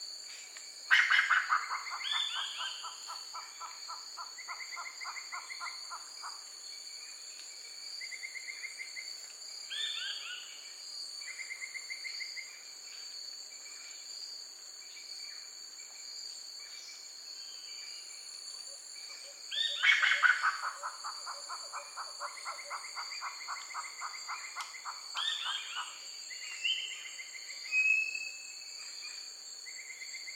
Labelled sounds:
Malayan Peacock-Pheasant (Polyplectron malacense)
- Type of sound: call
- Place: Taman Negara NP (near Kuala Tahan), Pahang, Malaysia Pennisular, Malaysia
- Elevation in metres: 90
- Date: 2020-02-15 18:15
- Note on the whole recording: jungle near the river